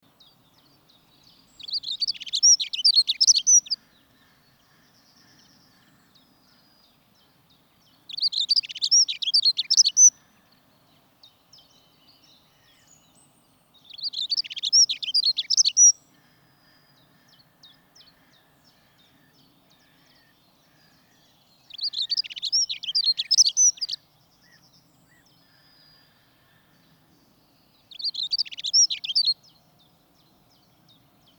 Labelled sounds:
Dunnock (Prunella modularis)
- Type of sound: song
- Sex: male
- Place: Forêt Domaniale d'Ermenonville (near Fontaine-Chaalis), Oise, Picardy, France
- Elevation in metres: 80
- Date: 1993-04-11 09:30